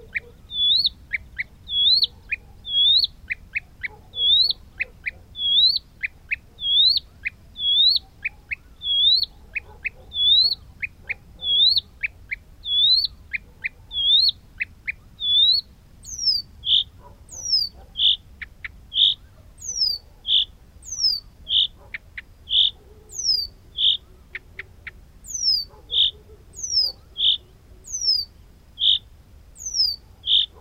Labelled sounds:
Blyth's Reed Warbler (Acrocephalus dumetorum)
- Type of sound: song